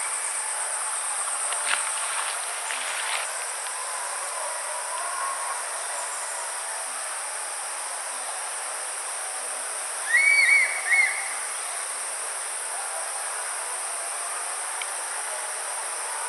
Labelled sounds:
Crested Serpent Eagle (Spilornis cheela)
- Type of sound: flight call